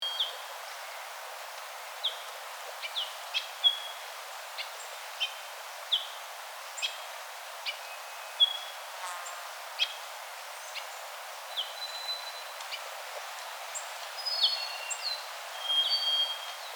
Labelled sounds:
Elegant Euphonia (Chlorophonia elegantissima)
- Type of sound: call
- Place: Sendero Los Quetzales, Chiriqui Province, Panama
- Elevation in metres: 2100
- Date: 2009-03-21 16:00